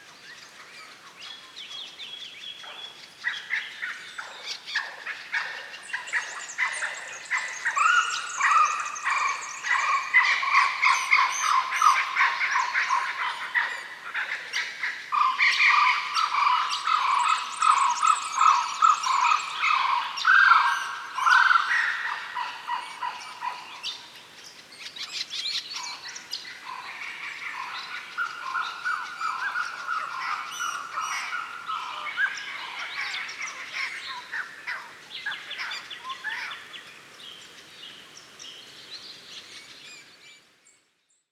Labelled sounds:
Blue-winged Kookaburra (Dacelo leachii)
- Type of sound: song